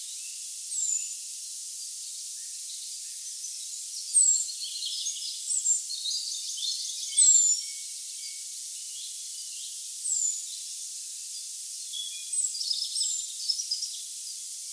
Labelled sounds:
European Robin (Erithacus rubecula)
- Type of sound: alarm call